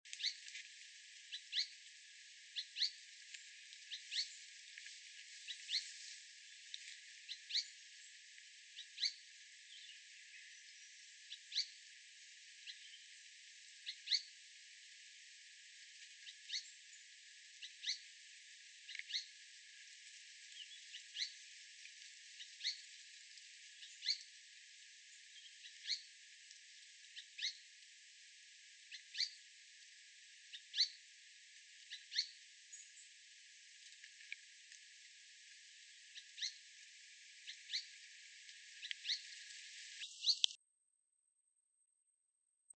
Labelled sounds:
Azara's Spinetail (Synallaxis azarae)
- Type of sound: call
- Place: Macanal, Boyaca, Colombia
- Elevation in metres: 1900
- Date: 2014-03-12 08:30